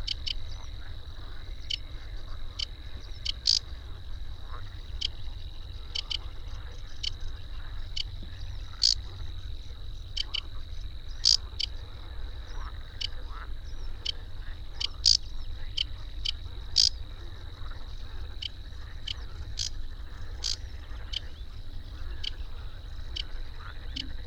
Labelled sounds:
Sedge Warbler (Acrocephalus schoenobaenus)
- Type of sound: song